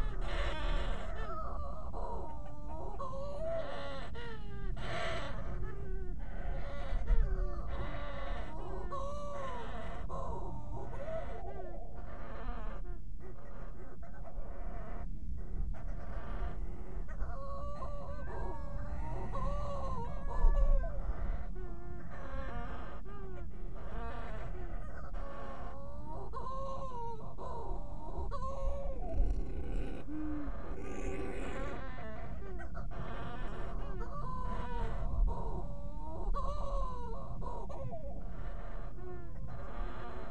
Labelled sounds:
Yelkouan Shearwater (Puffinus yelkouan)